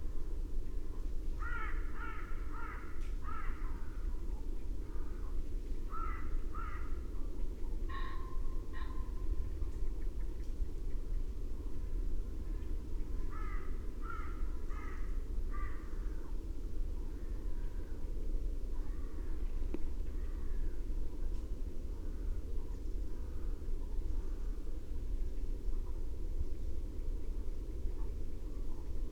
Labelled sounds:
Carrion Crow (Corvus corone)
- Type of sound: call